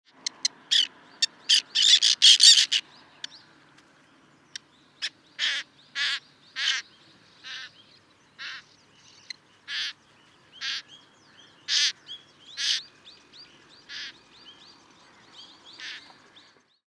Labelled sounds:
Black-naped Tern (Sterna sumatrana)
- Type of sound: call
- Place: Ishigaki-jima, south-west coast, Japan
- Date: 2015-05-26 9:30